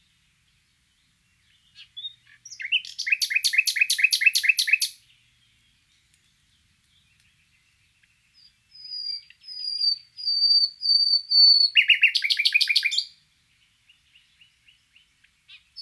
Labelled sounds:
Common Nightingale (Luscinia megarhynchos)
- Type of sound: song